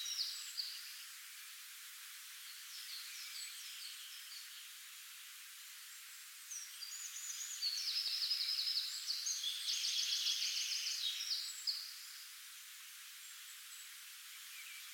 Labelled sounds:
Eurasian Wren (Troglodytes troglodytes)
- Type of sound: song